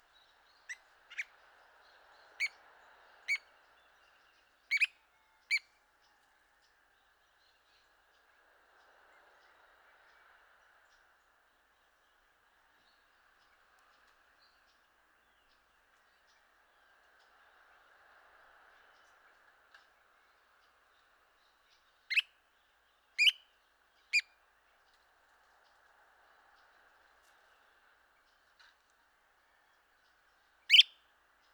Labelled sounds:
Nutting's Flycatcher (Myiarchus nuttingi)
- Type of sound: call
- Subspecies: inquietus
- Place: Mazunte, Santa María Tonameca, Oaxaca, Mexico
- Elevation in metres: 30
- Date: 2020-12-17 07:00